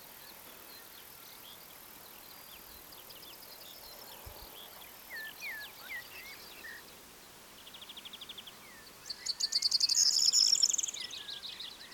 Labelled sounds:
Corn Bunting (Emberiza calandra)
- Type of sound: song